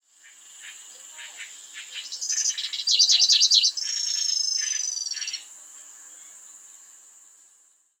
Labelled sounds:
Pallas's Grasshopper Warbler (Helopsaltes certhiola)
- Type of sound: alarm call, subsong
- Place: Singapore Kranji Marshes, Singapore
- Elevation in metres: 0
- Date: 2024-02-25 09:30